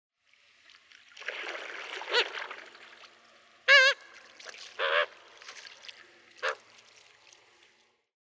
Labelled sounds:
American Coot (Fulica americana)
- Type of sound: call
- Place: Viera Wetlands, Florida, United States
- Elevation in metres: 10
- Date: 2013-12-30 11:31
- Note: aggressive chase between pair